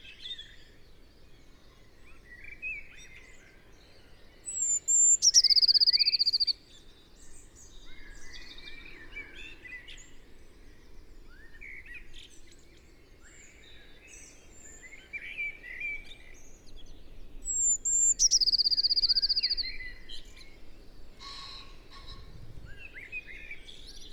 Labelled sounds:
Eurasian Blue Tit (Cyanistes caeruleus)
- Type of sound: song